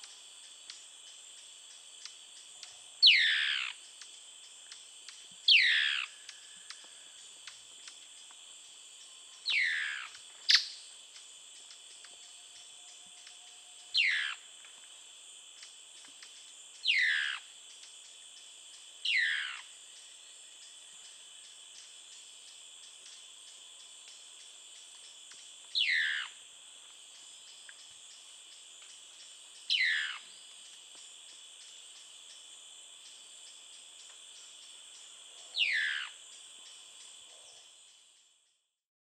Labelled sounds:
Rufous-throated Antbird (Gymnopithys rufigula)
- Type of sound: call